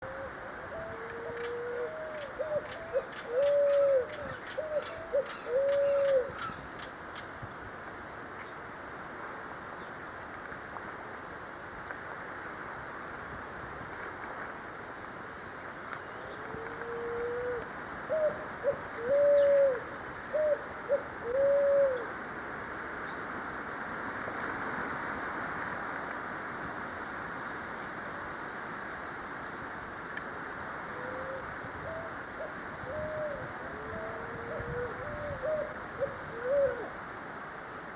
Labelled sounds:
Picazuro Pigeon (Patagioenas picazuro)
- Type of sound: song
- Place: Reserva Biológica do Mato Grande - Arroio Grande, Rio Grande do Sul, Brazil
- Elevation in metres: 0
- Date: 2008-07-17 16:20